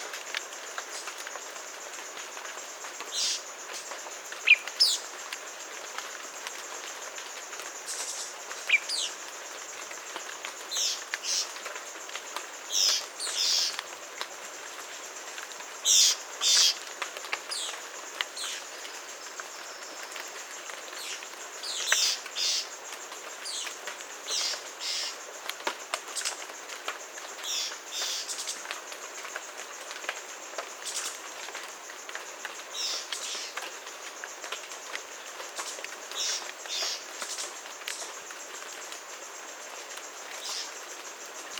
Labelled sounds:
Star-throated Antwren (Rhopias gularis)
- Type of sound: call